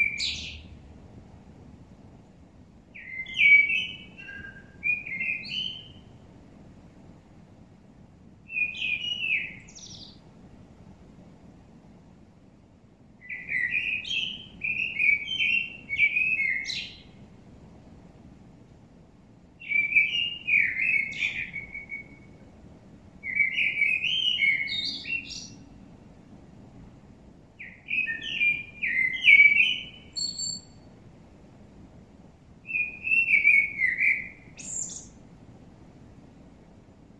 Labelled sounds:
Common Blackbird (Turdus merula)
- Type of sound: song